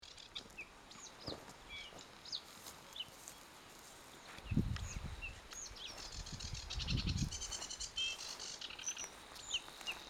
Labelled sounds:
Bluethroat (Luscinia svecica)
- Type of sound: song
- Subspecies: cyanecula
- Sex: male
- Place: Toky, Pidvolochys'kyi district, Ternopil's'ka oblast, Ukraine
- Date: 2018-04-15 19:33